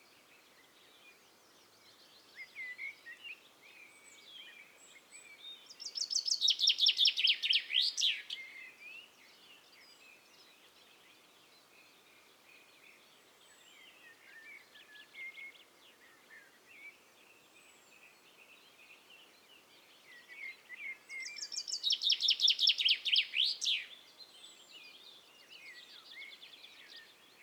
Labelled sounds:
Common Chaffinch (Fringilla coelebs)
- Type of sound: song